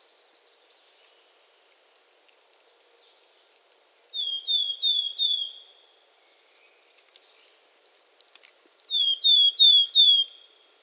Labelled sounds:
Willow Tit (Poecile montanus)
- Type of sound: song